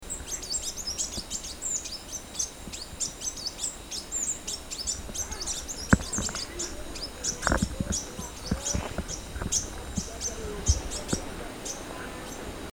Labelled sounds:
Black-throated Sunbird (Aethopyga saturata)
- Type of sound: song
- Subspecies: wrayi
- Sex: male
- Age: adult
- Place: Telecom loop. Fraser's Hill (Bukit Fraser), Pahang, Malaysia
- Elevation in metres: 1300
- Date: 2022-06-02 06:30